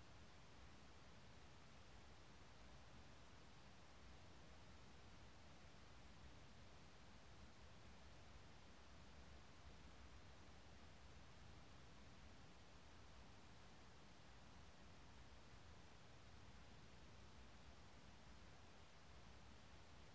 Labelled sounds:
Tawny Owl (Strix aluco)
- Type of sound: song